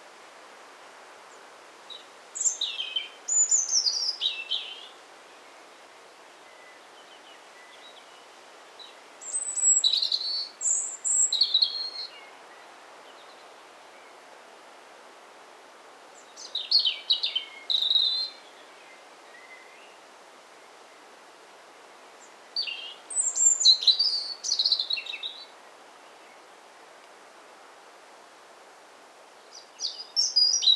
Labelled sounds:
European Robin (Erithacus rubecula)
- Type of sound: song